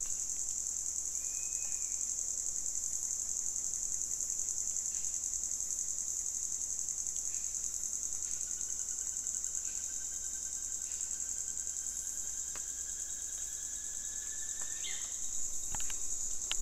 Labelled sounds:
Greyish Mourner (Rhytipterna simplex)
- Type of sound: song
- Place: Ocaya, Orellana, Ecuador
- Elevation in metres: 220
- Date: 2014-07-26 11:00